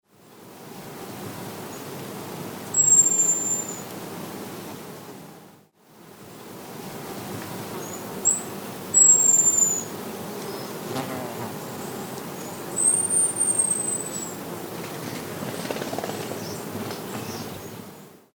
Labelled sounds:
Barred Fruiteater (Pipreola arcuata)
- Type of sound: call, song
- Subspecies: arcuata
- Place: Esmeraldas: Cayapachupa, Cordillera de Toisán, Cotacachi-Cayapas Ecological Reserve, Ecuador
- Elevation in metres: 3200